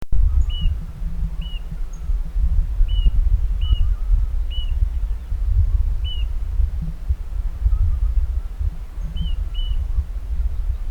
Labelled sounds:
White-browed Nuthatch (Sitta victoriae)
- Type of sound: call
- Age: adult
- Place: Kanpetlet (near Nghka), Mindat, Chin State, Myanmar
- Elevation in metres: 2700
- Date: 2011-01-01 12:00